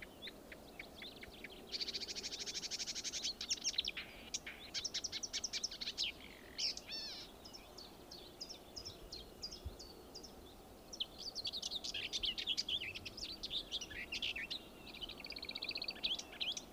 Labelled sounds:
Marsh Warbler (Acrocephalus palustris)
- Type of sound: song